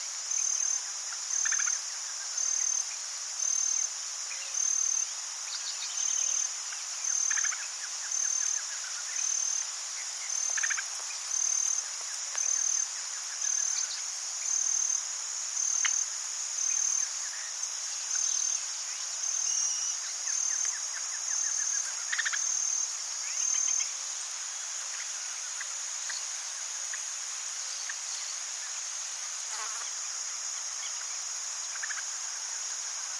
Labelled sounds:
Rusty-fronted Tody-Flycatcher (Poecilotriccus latirostris)
- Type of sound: call
- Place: Parque Nacional de Ilha Grande, São Jorge do Patrocínio, Paraná., Brazil
- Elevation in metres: 380
- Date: 2020-08-30 09:30